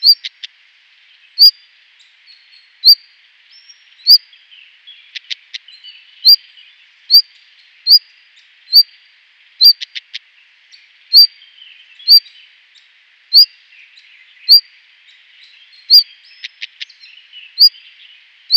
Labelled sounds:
Red-flanked Bluetail (Tarsiger cyanurus)
- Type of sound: song